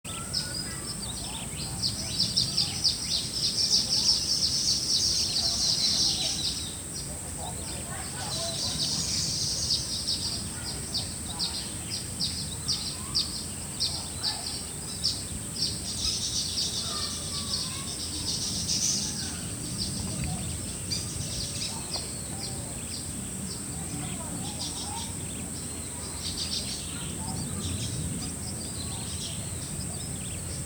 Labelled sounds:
Baya Weaver (Ploceus philippinus)
- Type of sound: call
- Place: Tambon Sai Ma, Amphoe Mueang Nonthaburi, Chang Wat Nonthaburi, Thailand
- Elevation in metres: 10
- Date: 2018-04-29 13:00
- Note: 10 individuals were weaving their nests assiduously